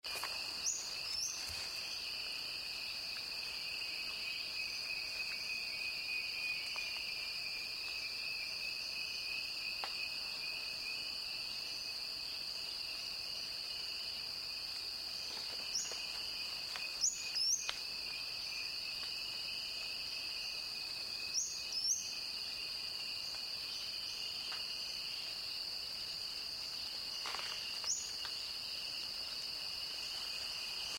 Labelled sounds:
Grey Cuckooshrike (Ceblepyris caesius)
- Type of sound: song
- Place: Ndundulu, Udzungwa Mts, Iringa Region, Tanzania
- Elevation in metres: 1880
- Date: 2007-03-11
- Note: A bird trying to generate a feeding party (which this species can do and will do when there are no square-tailed drongs around)